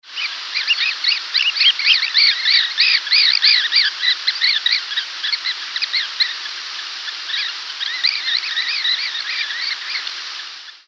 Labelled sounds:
Red Phalarope (Phalaropus fulicarius)
- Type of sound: call
- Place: PN Lago Puelo, Chubut, Argentina